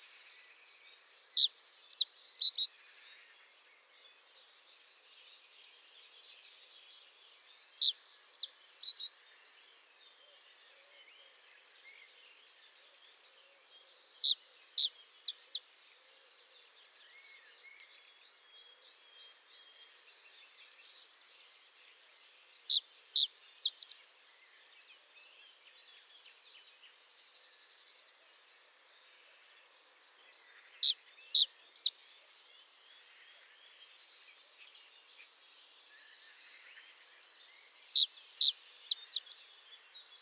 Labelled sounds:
Common Reed Bunting (Emberiza schoeniclus)
- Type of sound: song
- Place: Gif-sur-Yvette, Essonne, Île-de-France, France
- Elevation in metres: 70
- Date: 2020-05-30 05:30